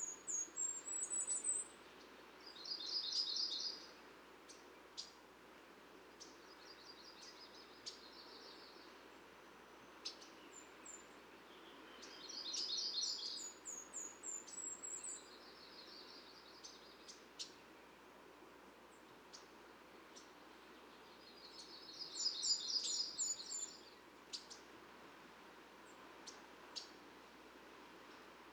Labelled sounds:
Golden-crowned Kinglet (Regulus satrapa)
- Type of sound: song